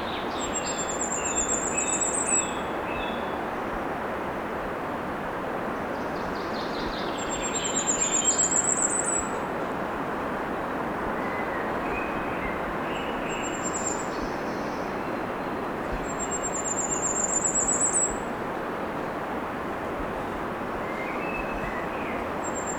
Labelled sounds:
Common Firecrest (Regulus ignicapilla)
- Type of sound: song